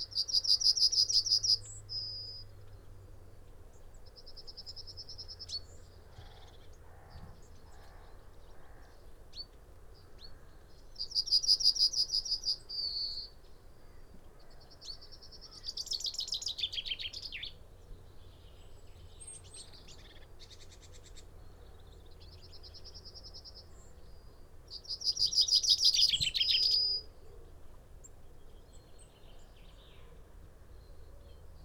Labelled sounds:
Yellowhammer (Emberiza citrinella)
- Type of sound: song